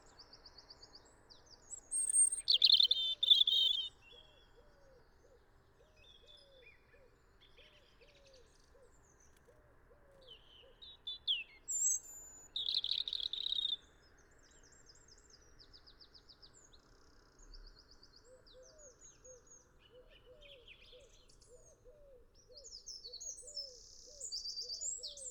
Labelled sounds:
European Robin (Erithacus rubecula)
- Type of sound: song
- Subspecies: melophilus
- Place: Ryedale District (near Helperthorpe), North Yorkshire, England, United Kingdom
- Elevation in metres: 80
- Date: 2019-02-28 06:23